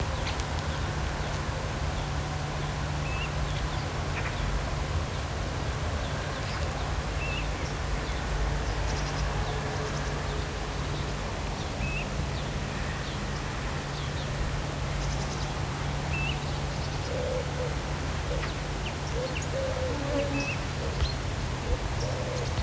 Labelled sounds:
Common Ringed Plover (Charadrius hiaticula)
- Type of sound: flight call
- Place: Storvreta, Uppsala, Uppsala län, Sweden
- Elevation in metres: 40
- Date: 2023-09-02 09:00